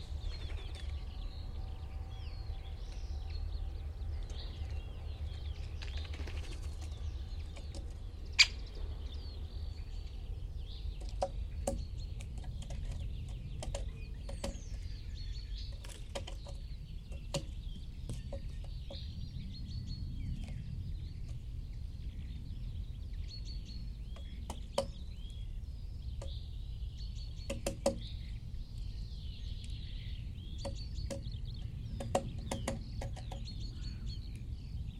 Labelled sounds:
Great Spotted Woodpecker (Dendrocopos major)
- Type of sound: call